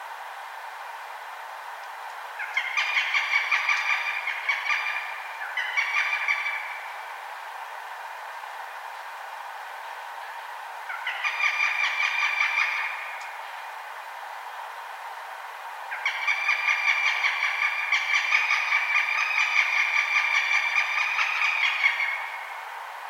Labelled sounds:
Eurasian Jay (Garrulus glandarius)